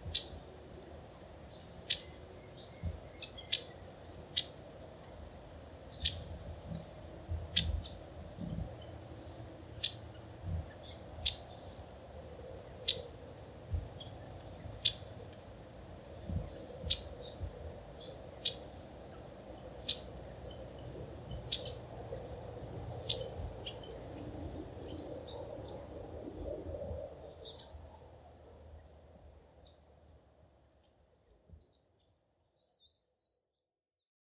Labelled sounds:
Black-goggled Tanager (Trichothraupis melanops)
- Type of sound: call